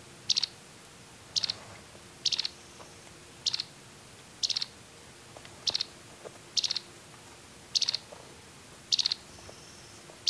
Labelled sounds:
White-throated Tyrannulet (Mecocerculus leucophrys)
- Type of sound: dawn song